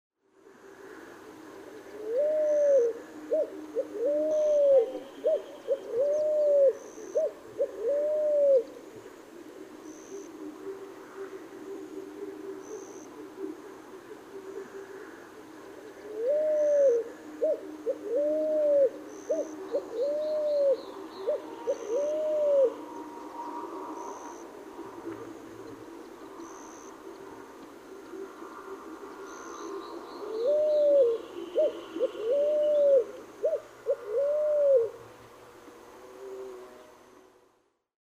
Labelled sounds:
Pale-vented Pigeon (Patagioenas cayennensis)